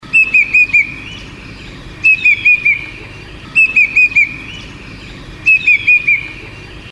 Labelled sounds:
Banded Bay Cuckoo (Cacomantis sonneratii)
- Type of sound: song
- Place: jim corbett national park, India
- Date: 2012-05-24